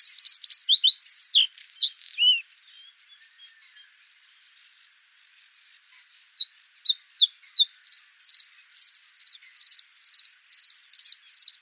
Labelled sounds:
Bluethroat (Luscinia svecica)
- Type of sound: song